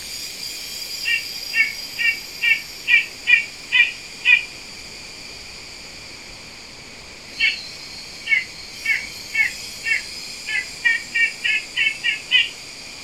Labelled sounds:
White-throated Bulbul (Alophoixus flaveolus)
- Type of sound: call
- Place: Mae Moei National Park, Tak Province, Thailand
- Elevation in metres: 800
- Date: 2020-07-25 16:00